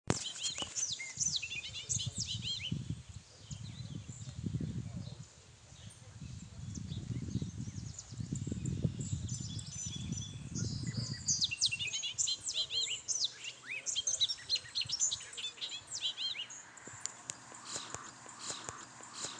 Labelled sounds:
Bobolink (Dolichonyx oryzivorus)
- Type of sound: song
- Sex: male
- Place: Princeton, Worcester, Massachusetts, United States
- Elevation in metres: 340
- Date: 2013-06-09 07:00
- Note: Right in the parking lot of Wachusett Meadows Nature Preserve. Grass Habitat